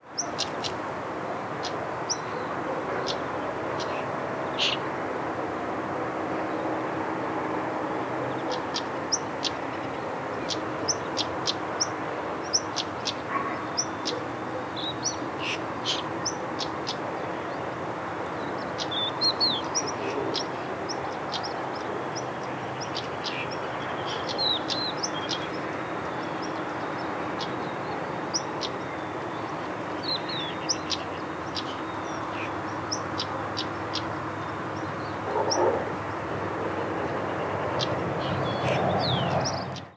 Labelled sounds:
European Stonechat (Saxicola rubicola)
- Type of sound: call
- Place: Salinas da Ribeira do Almargem, Tavira, Faro, Portugal
- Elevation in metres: 0
- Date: 2021-10-13 09:05